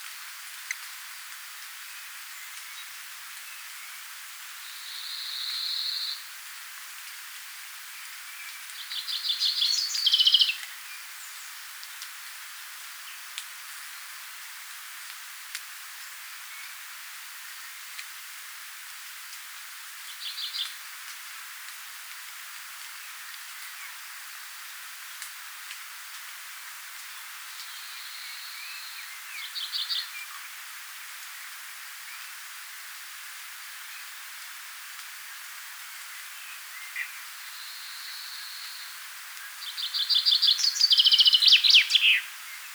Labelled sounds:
Common Chaffinch (Fringilla coelebs)